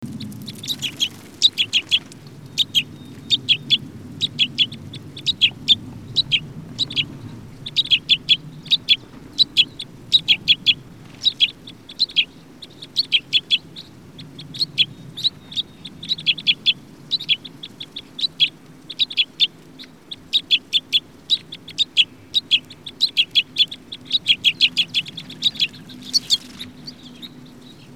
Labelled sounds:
Red Crossbill (Loxia curvirostra)
- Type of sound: call
- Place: La Vanoise National Park (near Termignon), Savoie, Rhone-Alpes, France
- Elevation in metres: 2000
- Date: 1997-05-06 09:30